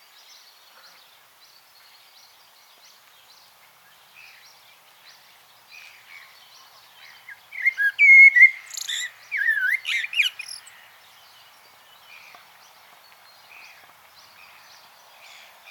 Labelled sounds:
Common Blackbird (Turdus merula)
- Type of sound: song